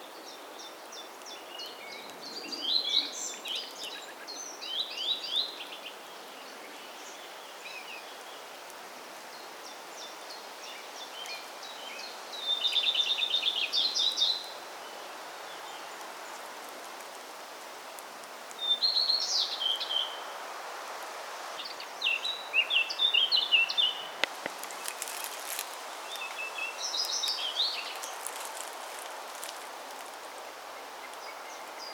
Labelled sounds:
Common Redstart (Phoenicurus phoenicurus)
- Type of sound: song